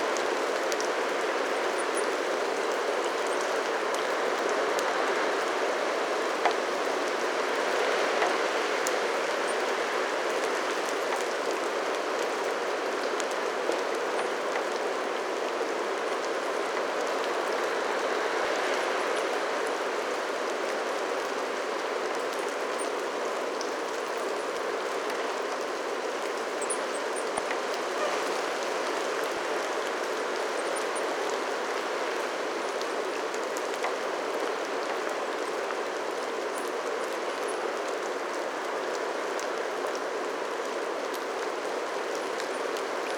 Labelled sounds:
Rifleman (Acanthisitta chloris)
- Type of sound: call
- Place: Fiordland National Park, Southland District, Southland, New Zealand
- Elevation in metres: 500
- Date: 2013-10-13 16:30